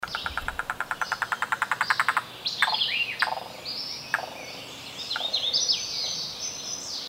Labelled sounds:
Yellow-billed Cuckoo (Coccyzus americanus)
- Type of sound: song
- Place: Cross Mountain, Norris, Tenessee, United States
- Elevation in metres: 700
- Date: 2012-04-29
- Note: from a very cooperative bird that was first drawn in with playback, that we spent about 45 minutes with taking pictures and from time to time it would sing or call. Just sat in the same tree and would move about a bit eventually settling at the top of the tree where it remained till we left